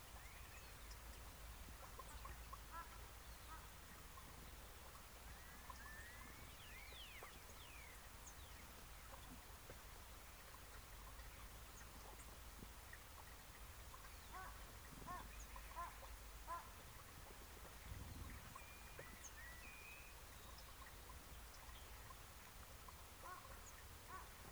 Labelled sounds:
Spanish Imperial Eagle (Aquila adalberti)